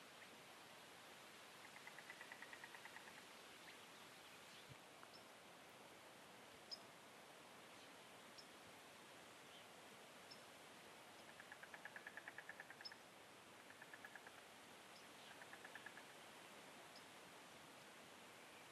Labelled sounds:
Yellow-billed Cuckoo (Coccyzus americanus)
- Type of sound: call